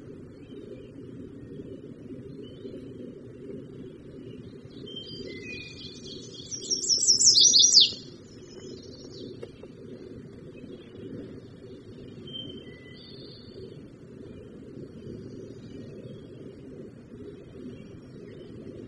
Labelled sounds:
Chestnut-sided Warbler (Setophaga pensylvanica)
- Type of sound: song